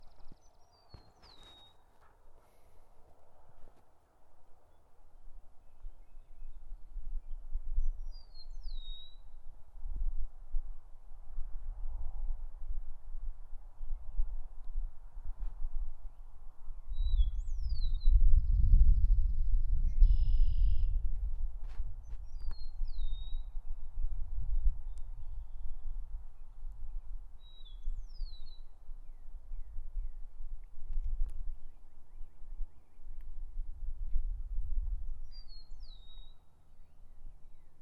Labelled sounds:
Eastern Meadowlark (Sturnella magna)
- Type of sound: song
- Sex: male
- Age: adult
- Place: Selwyn (near Bridgenorth), Peterborough County, Ontario, Canada
- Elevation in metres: 260
- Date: 2020-04-23 08:30